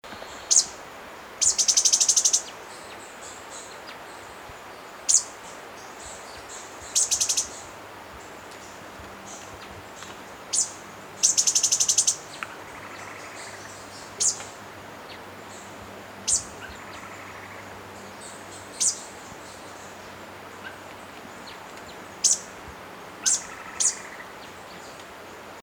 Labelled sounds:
Squamate Antbird (Myrmoderus squamosus)
- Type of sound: call
- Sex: female, male
- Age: adult
- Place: Paraibuna, São Paulo, Brazil
- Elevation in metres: 800
- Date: 2020-06-09 08:00